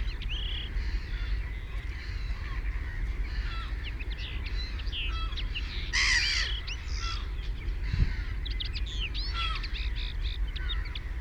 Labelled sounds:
Common Linnet (Linaria cannabina)